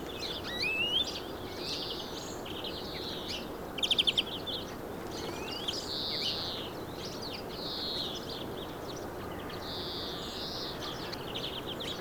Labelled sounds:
European Greenfinch (Chloris chloris)
- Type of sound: song
- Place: Gedser, Danmarksgade, Denmark
- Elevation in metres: 8
- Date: 2014-02-23 07:58